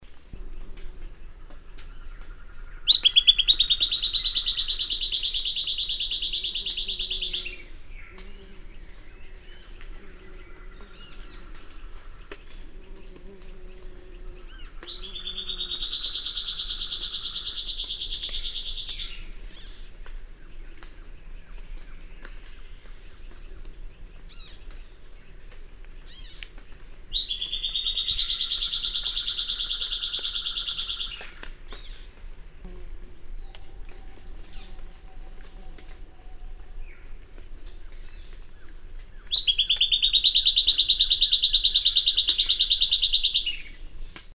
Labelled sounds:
Silvered Antbird (Sclateria naevia)
- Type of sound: song
- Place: Cristalino Jungle Lodge, MT, Brazil
- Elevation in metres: 260
- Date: 2003-11-30 06:28
- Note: seasonally flooded forest - in tangled vegetation hanging over river